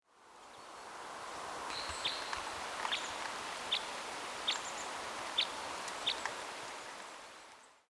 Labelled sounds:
Red Crossbill (Loxia curvirostra)
- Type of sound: flight call
- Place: Naturpark Stromberg-Heuchelberg, Baden-Württemberg, Germany
- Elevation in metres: 400
- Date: 2015-02-15
- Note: Afternoon in mixed forest. Snow